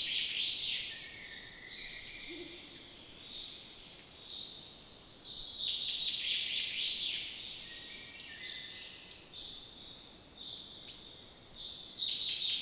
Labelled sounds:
Collared Flycatcher (Ficedula albicollis)